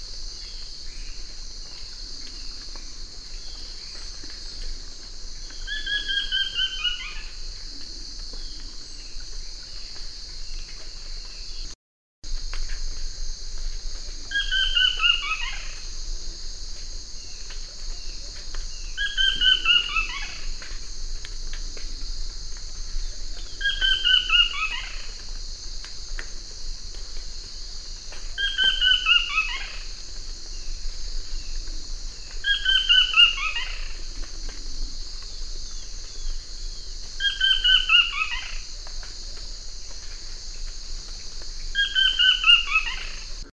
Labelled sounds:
Buff-throated Foliage-gleaner (Automolus ochrolaemus)
- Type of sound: song